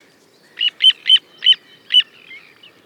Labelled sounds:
Little Ringed Plover (Charadrius dubius)
- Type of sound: alarm call
- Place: Hauxley NR, Northumberland, England, United Kingdom
- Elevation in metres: 0
- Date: 1996-07-07 07:00